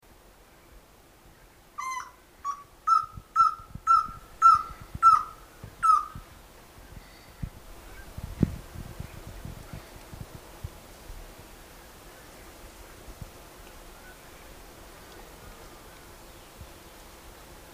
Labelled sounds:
Pale-billed Antpitta (Grallaria carrikeri)
- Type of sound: song
- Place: San Lorenzo (Peru), Peru
- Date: 2011-09-18